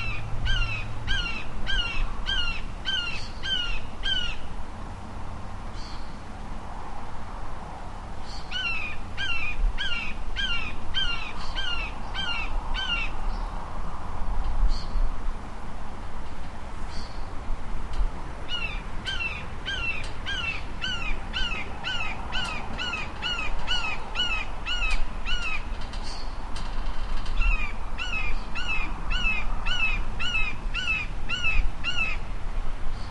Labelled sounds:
Red-shouldered Hawk (Buteo lineatus)
- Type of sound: song